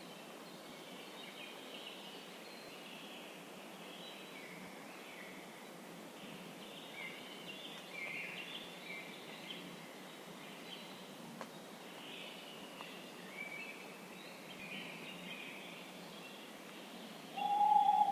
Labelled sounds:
Tawny Owl (Strix aluco)
- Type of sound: song